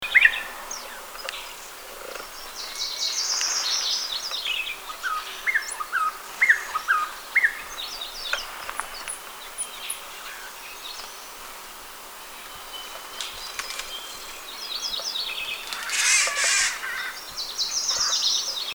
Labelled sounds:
Spotted Wren (Campylorhynchus gularis)
- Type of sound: call
- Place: Reserva de la Chara Pinta (Tufted Jay Preserve), Sinaloa, Mexico
- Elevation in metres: 2200
- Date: 2015-04-14 07:43